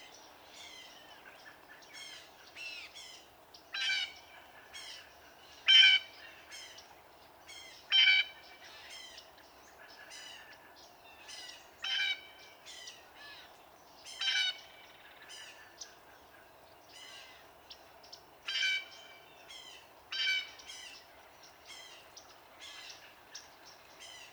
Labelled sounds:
Blue Jay (Cyanocitta cristata)
- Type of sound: call